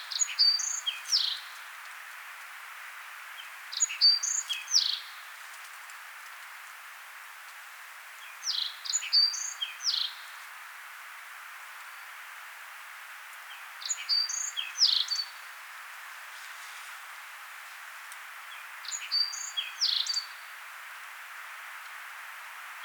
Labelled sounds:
Black-faced Bunting (Emberiza spodocephala)
- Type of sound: song